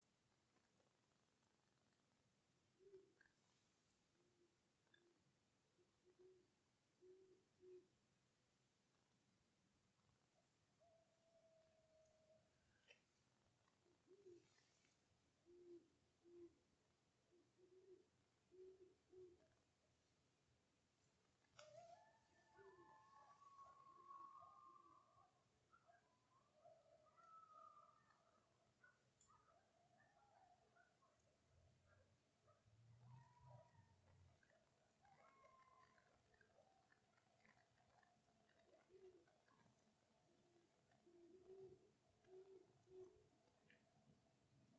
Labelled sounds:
Great Horned Owl (Bubo virginianus)
- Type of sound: duet
- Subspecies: pacificus
- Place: Macmillan Ranch, Sand Canyon, Santa Clarita, Los Angeles County, California, United States
- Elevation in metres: 529
- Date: 2021-02-10 01:14